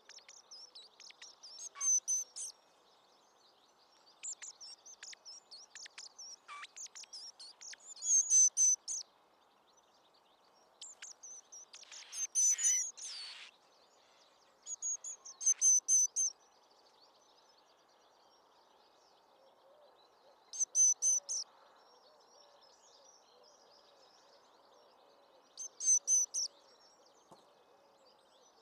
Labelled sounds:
Long-tailed Tit (Aegithalos caudatus)